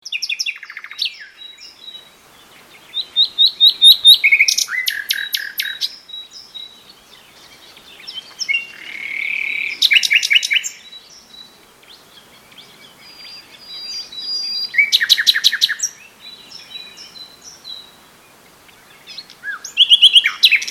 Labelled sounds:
Common Nightingale (Luscinia megarhynchos)
- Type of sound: song
- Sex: male
- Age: adult
- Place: Kremenica, Ig, Ljubljana, Slovenia
- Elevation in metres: 300
- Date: 2022-05-27 10:00